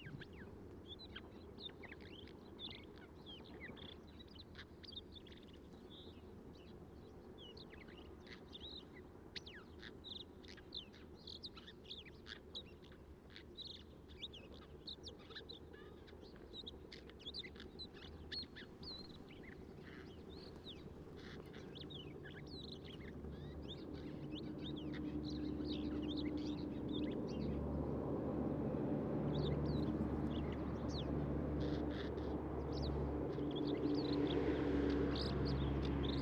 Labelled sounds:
Red-tailed Wheatear (Oenanthe chrysopygia)
- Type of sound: song